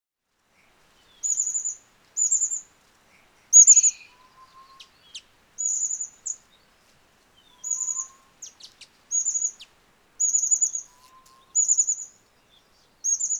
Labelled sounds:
White-throated Bushtit (Aegithalos niveogularis)
- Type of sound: call
- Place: Sau Kharak, Uttarakhand, India
- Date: 2019-07-10 10:01